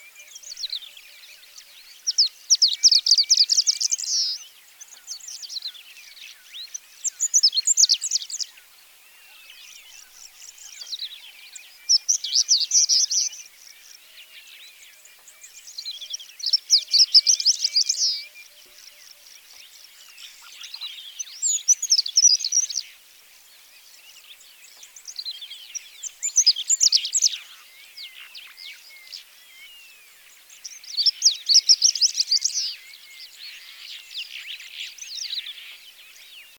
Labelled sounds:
Foxy Lark (Calendulauda alopex)
- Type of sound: song